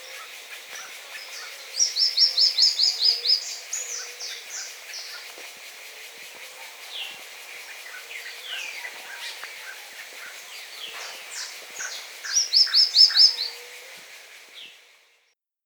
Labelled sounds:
Tropical Gnatcatcher (Polioptila plumbea)
- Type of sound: song
- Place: Mana Dulce, Cundinamarca, Colombia
- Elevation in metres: 380
- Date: 2020-03-25 10:30